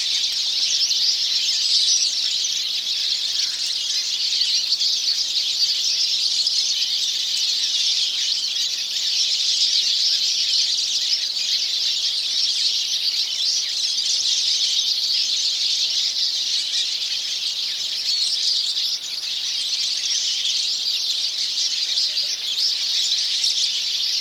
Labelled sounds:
Tibetan Serin (Spinus thibetanus)
- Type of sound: call